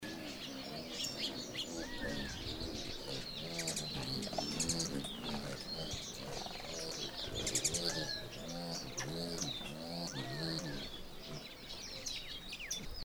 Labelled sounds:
Black-chinned Hummingbird (Archilochus alexandri)
- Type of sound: call
- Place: Portal, Arizona, United States
- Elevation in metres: 1400
- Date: 2009-05-29 18:16